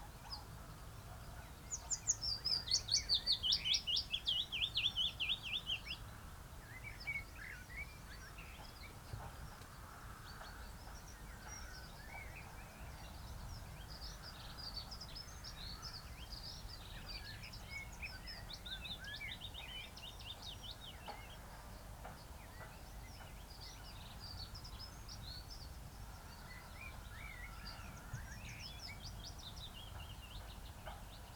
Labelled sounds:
Willow Warbler (Phylloscopus trochilus)
- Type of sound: song